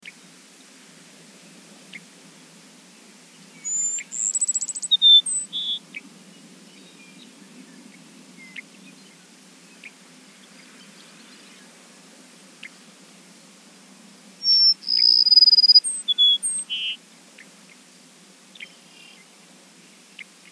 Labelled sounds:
Cassin's Sparrow (Peucaea cassinii)
- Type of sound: song
- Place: Co Rd 18, Las Animas, Bent County, Colorado, United States
- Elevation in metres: 1200
- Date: 2017-06-03 16:42